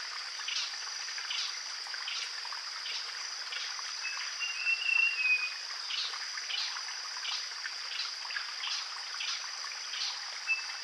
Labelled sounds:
Rusty Mouse-warbler (Origma murina)
- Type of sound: call, song
- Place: Tanah Rubu, Manokwari Regency, West Papua, Indonesia
- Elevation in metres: 1700
- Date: 2018-11-28 08:32